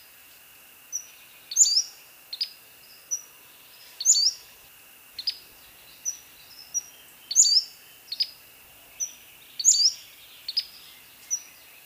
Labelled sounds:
Pacific-slope Flycatcher (Empidonax difficilis)
- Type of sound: dawn song